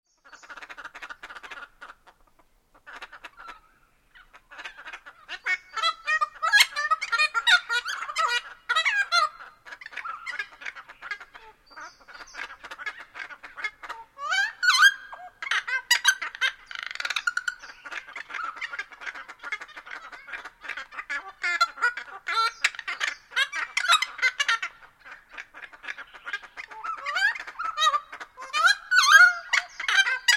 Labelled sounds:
Noisy Friarbird (Philemon corniculatus)
- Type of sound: duet, song
- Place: Capertee River, NSW, Australia
- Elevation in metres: 320
- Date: 2009-09-29 08:00
- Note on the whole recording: 2 birds facing one another, beaks almost touching, head bobbing